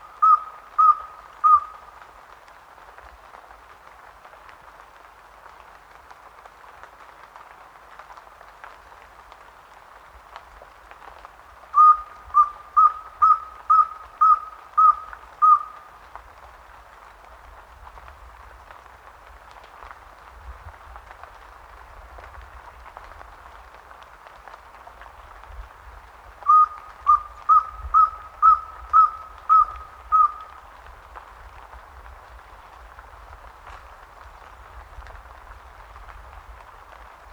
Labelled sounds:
Pale-billed Antpitta (Grallaria carrikeri)
- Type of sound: song